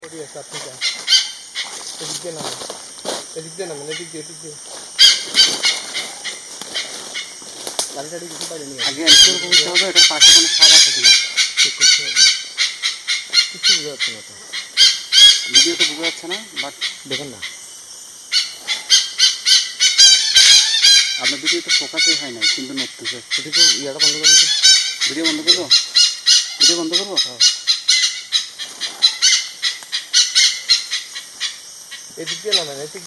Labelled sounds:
Oriental Pied Hornbill (Anthracoceros albirostris)
- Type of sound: flight call
- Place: Hazarikhil Wildlife Sanctuary, Chittagong District, Chittagong Division, Bangladesh
- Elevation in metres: 150
- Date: 2019-06-14 12:30